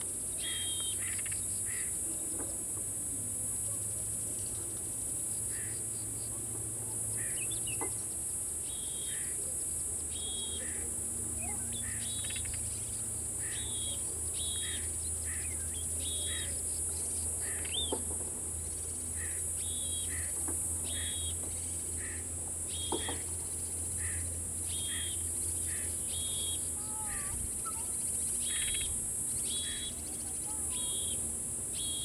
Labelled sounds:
Bush Blackcap (Sylvia nigricapillus)
- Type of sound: alarm call
- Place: Clarens Mountain Estate, Clarens, Free State, South Africa
- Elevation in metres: 2000
- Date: 2018-01-06 19:30
- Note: The Bush Blackcap is making the repeated, gruff 'burr' (e.g. at 00:05). There is also Cape Grassbird making its alarm call (as in XC397508), and a Cape Rock-thrush making an alarm call (a short, dry rattle that is audible at 00:28)